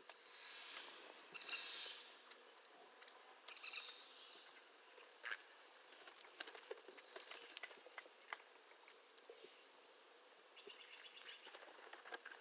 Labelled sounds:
Steller's Jay (Cyanocitta stelleri)
- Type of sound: call